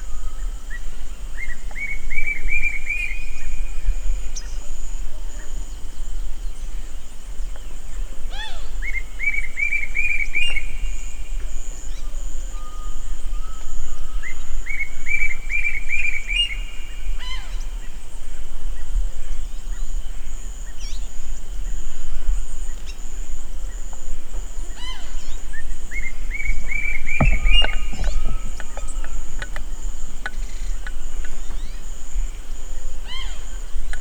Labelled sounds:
Bright-rumped Attila (Attila spadiceus)
- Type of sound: song